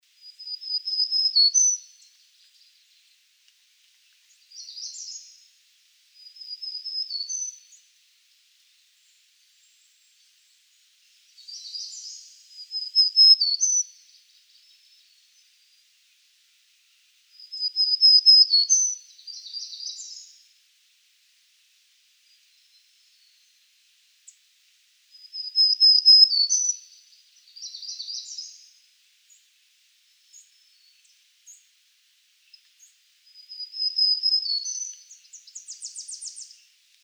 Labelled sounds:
Black-throated Green Warbler (Setophaga virens)
- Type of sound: song
- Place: Moberly Lake Provincial Park, near Chetwynd, British Columbia, Canada
- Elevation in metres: 700
- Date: 2014-06-20 06:21
- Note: Individual No 1 recorded here today; showed some darkness in cheek like Townsend's hybrid, but mostly like Black-throated Green; in known hybrid zone (Toews et al. J. Avian Bio 2011)